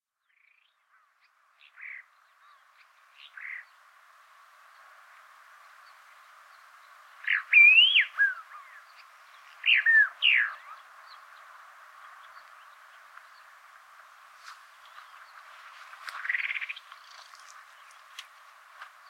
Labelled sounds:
Black-crowned Tchagra (Tchagra senegalus)
- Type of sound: song
- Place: Oued Massa, Morocco
- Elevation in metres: 20
- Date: 2013-03-12 9:44